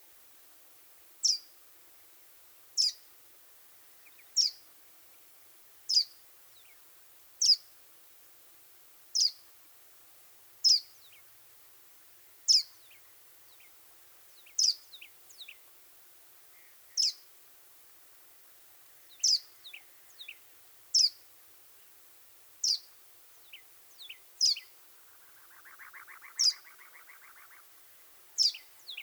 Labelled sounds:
Verdin (Auriparus flaviceps)
- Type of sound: call